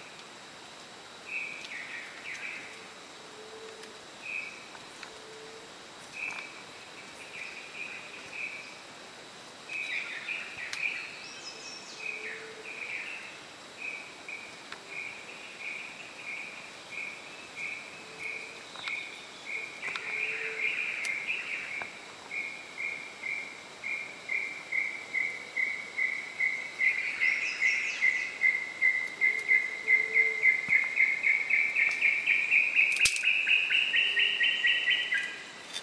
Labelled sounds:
Brown Tinamou (Crypturellus obsoletus)